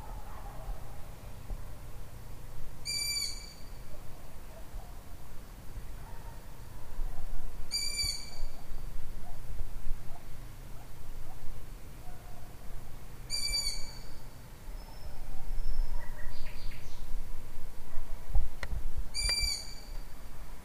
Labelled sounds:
Long-eared Owl (Asio otus)